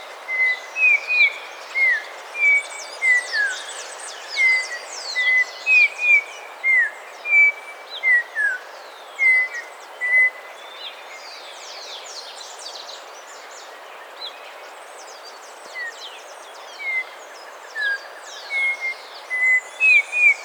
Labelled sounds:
Yellow-backed Oriole (Icterus chrysater)
- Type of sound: song
- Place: Ukuku Rural Lodge, Juntas, Ibague, Tolima, Colombia @ (4.5585, -75.3275), Colombia
- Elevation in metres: 1900
- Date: 2020-07-14 08:30